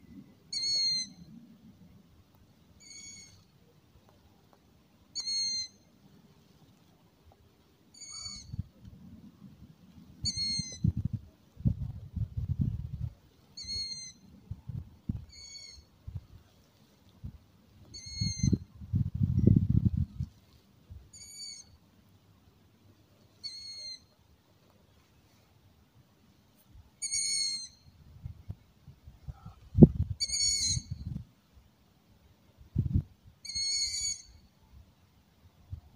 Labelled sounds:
Long-eared Owl (Asio otus)
- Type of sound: begging call
- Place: Ostholstein (near Stockelsdorf), Schleswig-Holstein, Germany
- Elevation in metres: 30
- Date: 2023-05-21 00:00